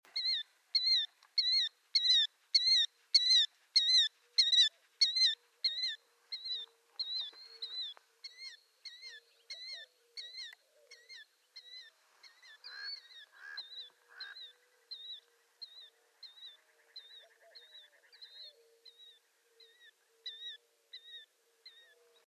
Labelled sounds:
Killdeer (Charadrius vociferus)
- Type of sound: flight call
- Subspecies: vociferus
- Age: adult
- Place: San Simon Cienega, Cochise County, Arizona, United States
- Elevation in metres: 1100
- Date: 2020-03-17 07:40
- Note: two birds flying together in long-distance path fairly high up; "kill-deer" call